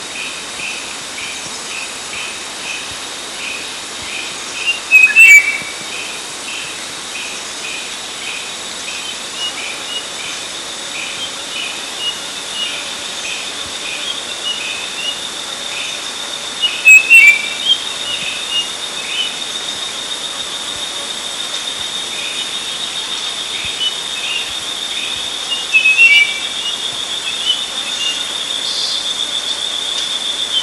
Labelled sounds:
White-starred Robin (Pogonocichla stellata)
- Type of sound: song